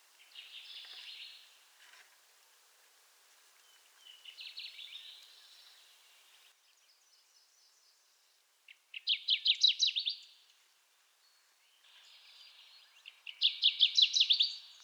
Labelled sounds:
Kirtland's Warbler (Setophaga kirtlandii)
- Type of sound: song